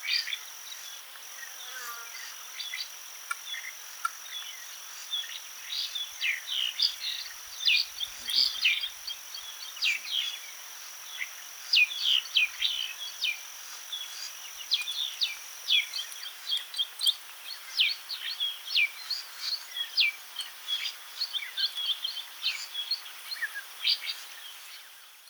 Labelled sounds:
White-browed Laughingthrush (Pterorhinus sannio)
- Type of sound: call
- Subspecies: comis
- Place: Moorland NW of Phou Kao Lak, Muang Nan, Luang Prabang, Laos
- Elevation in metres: 1700
- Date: 2022-05-01 09:20
- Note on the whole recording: Varous calls by a small group